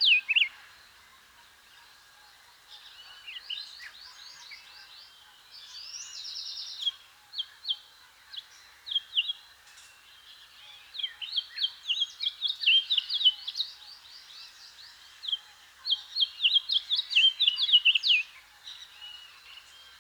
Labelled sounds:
House Finch (Haemorhous mexicanus)
- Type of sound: song